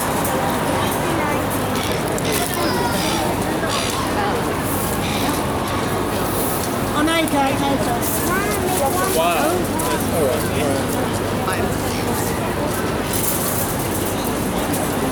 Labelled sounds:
Silver Gull (Chroicocephalus novaehollandiae)
- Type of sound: call